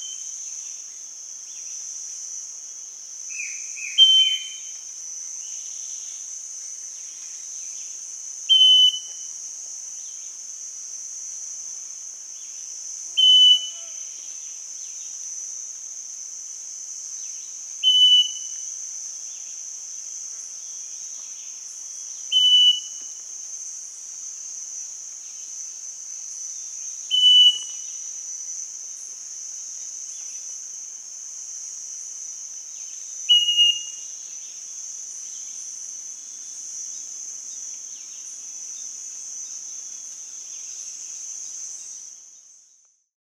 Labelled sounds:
Southern Nightingale-Wren (Microcerculus marginatus)
- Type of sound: song